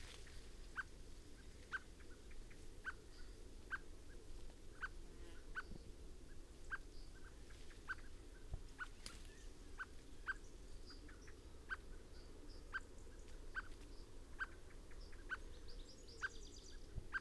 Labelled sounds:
Common Blackbird (Turdus merula)
- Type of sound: call
- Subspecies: merula
- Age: adult
- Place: Ryedale District, (near Helperthorpe), North Yorkshire, England, United Kingdom
- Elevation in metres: 80
- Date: 2019-07-16 07:57